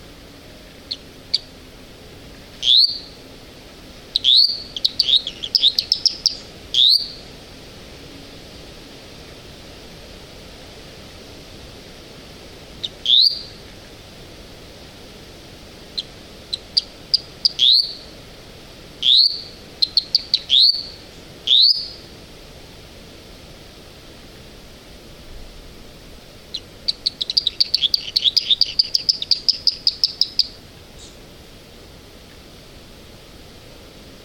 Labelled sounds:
Yellow-olive Flatbill (Tolmomyias sulphurescens)
- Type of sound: song
- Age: adult
- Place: RPPN - Monte Sinai, Mauá da Serra, Paraná, Brazil
- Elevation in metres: 1000
- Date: 2022-07-10 11:05
- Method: in the hand